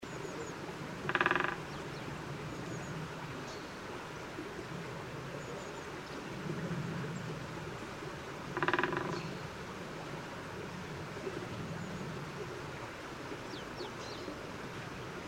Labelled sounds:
Great Spotted Woodpecker (Dendrocopos major)
- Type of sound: call, drumming
- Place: El Baix Llobregat (near Abrera), Barcelona, Catalunya, Spain
- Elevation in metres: 90
- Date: 2019-01-27 10:00
- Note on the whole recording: Drumming (0:01, 0:08, 0:19...) at 1:09 series of calls. Parus major 0:13 and far and low a D.minor drumming 1:20; 1:25